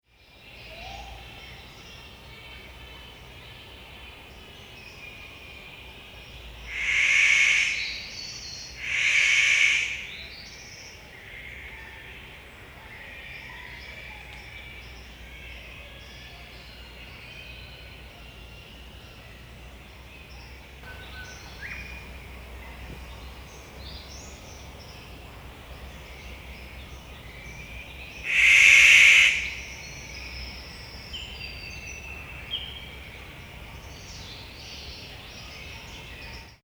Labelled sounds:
Paradise Riflebird (Ptiloris paradiseus)
- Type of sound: call
- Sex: male
- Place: Mary Cairncross Scenic Reserve, Maleny, Queensland, Australia
- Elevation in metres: 460
- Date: 2016-08-26 08:30
- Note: Double note call, followed later by single note call. Grey-headed flying fox colony nearby